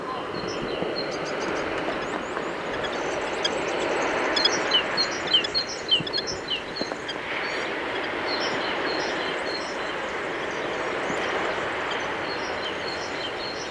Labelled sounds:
Citril Finch (Carduelis citrinella)
- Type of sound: flight call
- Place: Leucate, Aude, Languedoc-Roussillon, France
- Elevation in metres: 40
- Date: 2018-04-01 08:00